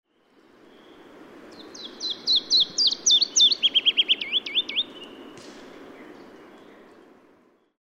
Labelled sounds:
Willow Warbler (Phylloscopus trochilus)
- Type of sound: song
- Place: Germany Beim Nagel, Ammergauer Alpen, Garmisch-Partenkirchen, Upper Bavaria, Bavaria, Germany
- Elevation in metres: 1100
- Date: 2013-05-03 07:48